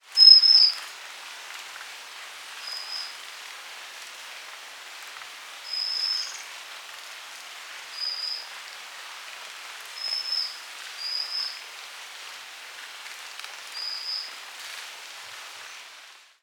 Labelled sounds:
Manipur Fulvetta (Fulvetta manipurensis)
- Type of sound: call, song
- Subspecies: manipurensis
- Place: Pianma road, Nujiang, Yunnan, China
- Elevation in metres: 2900
- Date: 2019-12-26 07:30